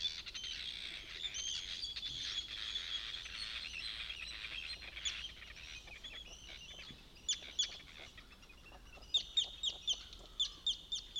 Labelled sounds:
Arctic Tern (Sterna paradisaea)